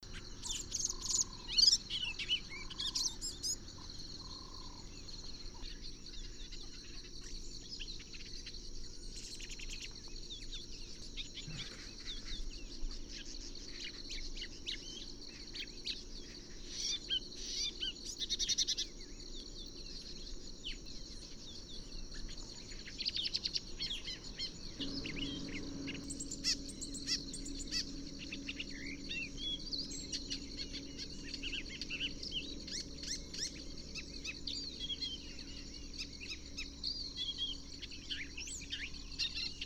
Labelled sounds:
Icterine Warbler (Hippolais icterina)
- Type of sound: song
- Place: Bunyaruguru (near Kichwamba), Rubirizi, Western Region, Uganda
- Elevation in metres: 1000
- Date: 2020-03-10 09:00